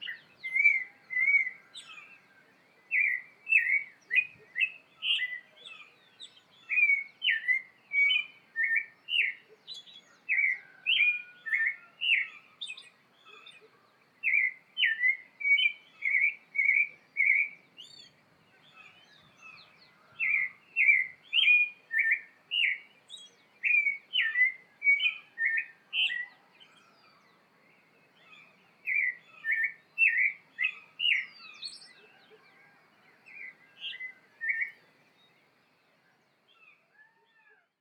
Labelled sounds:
Clay-colored Thrush (Turdus grayi)
- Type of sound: song